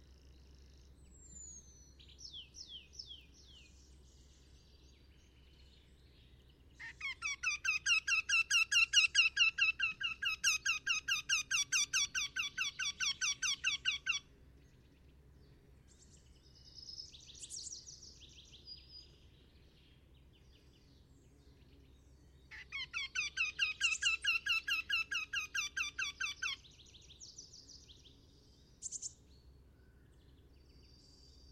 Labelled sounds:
Eurasian Wryneck (Jynx torquilla)
- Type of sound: song